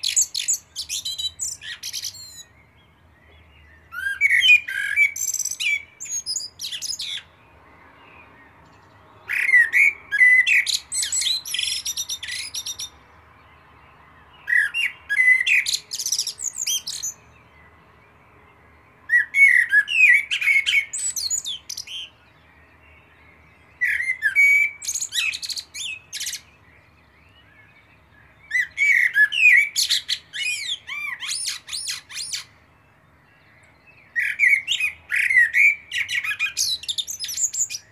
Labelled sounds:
Common Blackbird (Turdus merula)
- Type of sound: song